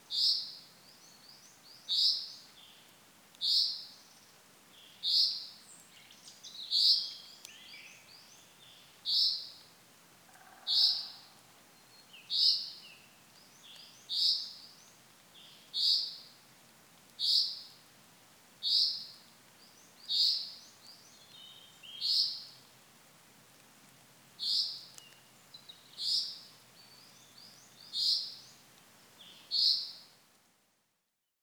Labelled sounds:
Common Chaffinch (Fringilla coelebs)